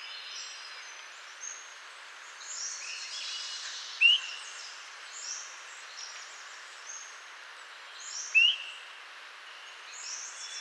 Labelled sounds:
Swainson's Thrush (Catharus ustulatus)